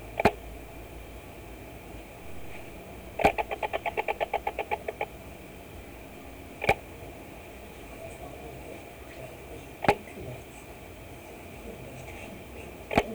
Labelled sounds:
Poecilimon martinae